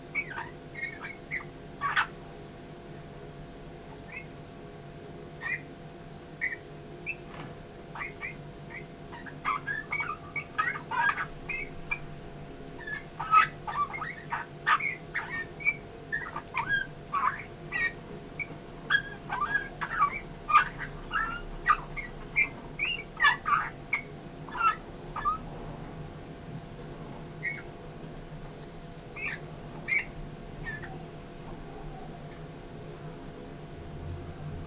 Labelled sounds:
Eurasian Bullfinch (Pyrrhula pyrrhula)
- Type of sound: song